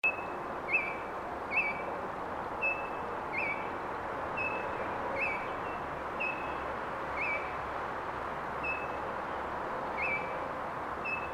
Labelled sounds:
Baltimore Oriole (Icterus galbula)
- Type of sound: song
- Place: 535 River Road, Willington, Tolland County, Connecticut, United States
- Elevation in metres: 120
- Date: 2017-05-17 18:30
- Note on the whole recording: A rather simple song, but with a variation towards the end of clip